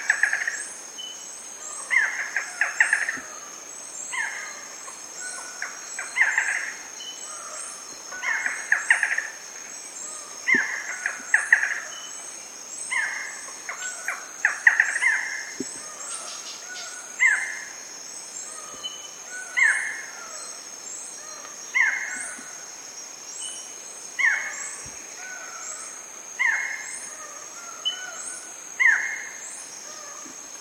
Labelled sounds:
Barred Forest Falcon (Micrastur ruficollis)
- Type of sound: song